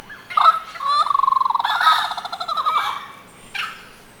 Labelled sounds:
Orange-footed Scrubfowl (Megapodius reinwardt)
- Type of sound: song
- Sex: male
- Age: adult
- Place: Horseshoe Bay Rd at Heath Street (near Horseshoe Bay), Townsville City, Queensland, Australia
- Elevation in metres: 10
- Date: 2019-12-05 06:30